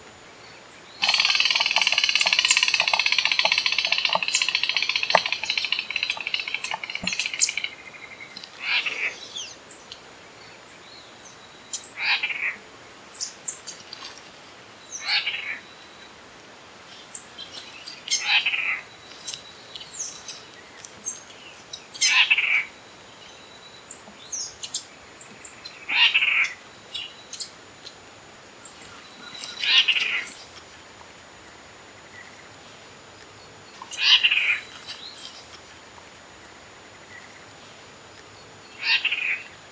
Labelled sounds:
Squirrel Cuckoo (Piaya cayana)
- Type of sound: call, song
- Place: Nerópolis, Goiás-Fundação Paulo de Tarso, Brazil
- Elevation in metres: 850
- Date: 2020-06-15 8:53